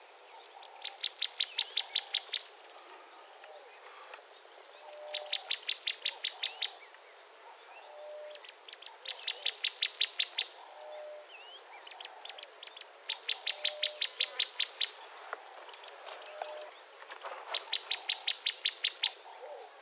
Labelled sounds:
Grey-backed Camaroptera (Camaroptera brevicaudata)
- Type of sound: call
- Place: Arusha Region, Tanzania
- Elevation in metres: 1600
- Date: 2018-06-12 11:00